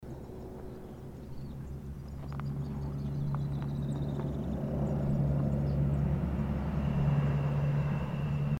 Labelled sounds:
Rusty-vented Canastero (Asthenes dorbignyi)
- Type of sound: song
- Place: c.1 km al W de Azul Pampa, Ruta 9, Jujuy, Argentina
- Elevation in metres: 3500
- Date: 2012-02-12